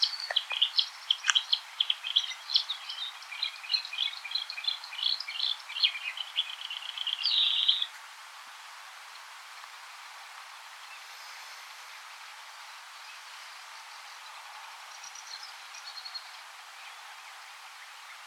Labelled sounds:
Marsh Warbler (Acrocephalus palustris)
- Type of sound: song
- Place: Strängnäs Municipality, Södermanland County, Sweden
- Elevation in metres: 10
- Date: 2022-06-15 15:10